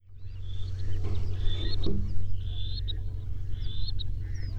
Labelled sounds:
Black-necked Grebe (Podiceps nigricollis)
- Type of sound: song
- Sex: male
- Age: adult
- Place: Bayandelger, Töv, Mongolia
- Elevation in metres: 1300
- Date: 2023-05-23 06:04